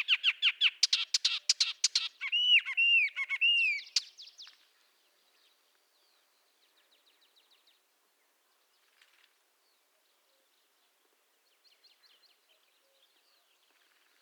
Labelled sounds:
Thick-billed Warbler (Arundinax aedon)
- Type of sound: song